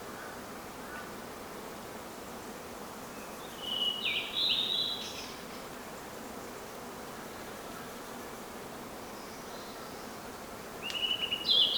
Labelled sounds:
Yellow-rumped Flycatcher (Ficedula zanthopygia)
- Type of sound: song